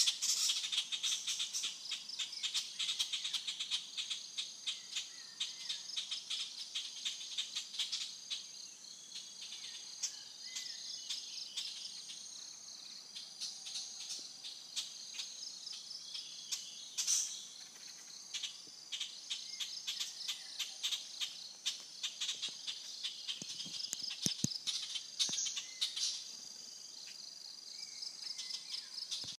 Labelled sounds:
Ochraceous Bulbul (Alophoixus ochraceus)